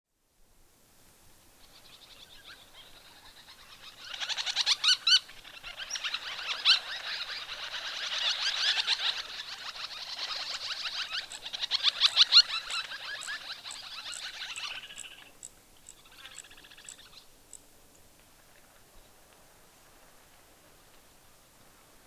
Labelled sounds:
Scissor-tailed Kite (Chelictinia riocourii)
- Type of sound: call
- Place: Forêt Classée de Kousmar, Kaolack Region, Senegal
- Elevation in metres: 10
- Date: 2018-12-23 18:00
- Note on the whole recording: Calls from several of thousands of birds coming into roost in tall, dead trees amid a patch of dense but brushy forest. These calls given after most of the birds flushed off the roost and were starting to return